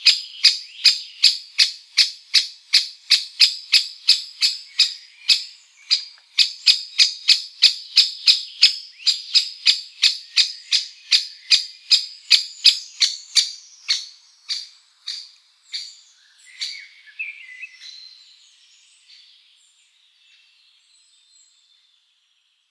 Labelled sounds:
Great Spotted Woodpecker (Dendrocopos major)